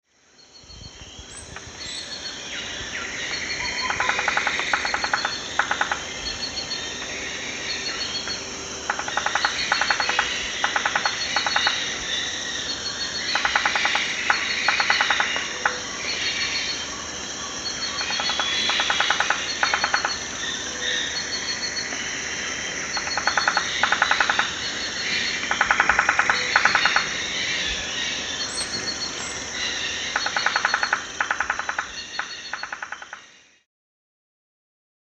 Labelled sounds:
Bar-breasted Piculet (Picumnus aurifrons)
- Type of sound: drumming
- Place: Loreto, Peru
- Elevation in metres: 100